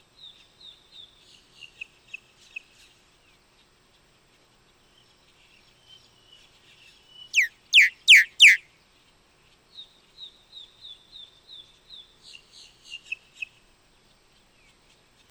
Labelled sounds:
Common Myna (Acridotheres tristis)
- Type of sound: song